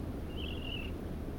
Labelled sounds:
Dunlin (Calidris alpina)
- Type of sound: flight call
- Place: Armorique Natural Regional Park (near Ouessant), Finistère, Bretagne, France
- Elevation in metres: 20
- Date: 2018-10-19 06:30